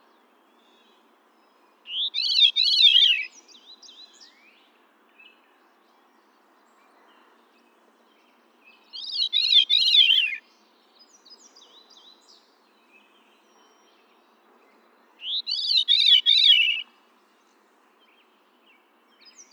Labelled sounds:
Veery (Catharus fuscescens)